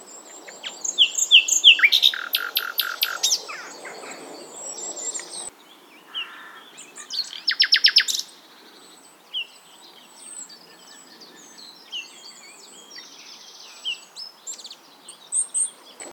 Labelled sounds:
Common Nightingale (Luscinia megarhynchos)
- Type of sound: song